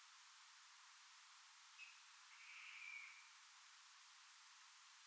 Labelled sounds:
Water Rail (Rallus aquaticus)
- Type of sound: nocturnal flight call
- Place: Osona (near Prats de Lluçanès), Barcelona, Catalunya, Spain
- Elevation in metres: 700
- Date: 2022-02-27 02:12